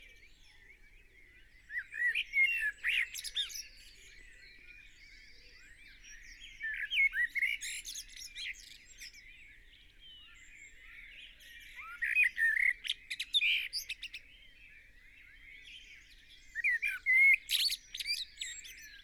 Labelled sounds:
Common Blackbird (Turdus merula)
- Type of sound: song
- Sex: male
- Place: Ryedale District (near Helperthorpe), North Yorkshire, England, United Kingdom
- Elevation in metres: 80
- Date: 2015-05-10 04:30